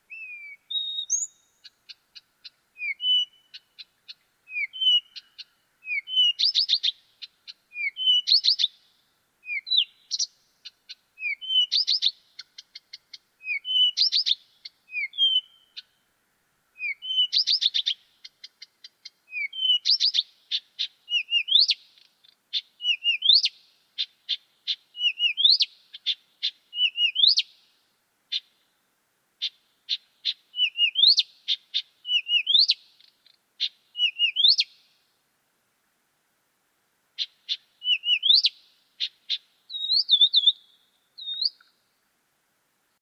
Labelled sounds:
Blyth's Reed Warbler (Acrocephalus dumetorum)
- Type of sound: song